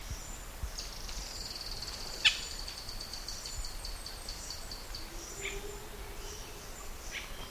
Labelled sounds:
Streaked Tuftedcheek (Pseudocolaptes boissonneautii)
- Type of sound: call
- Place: Soatá, Alto Onzaga, Santander, Colombia
- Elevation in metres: 2500
- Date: 2005-10-04 6:42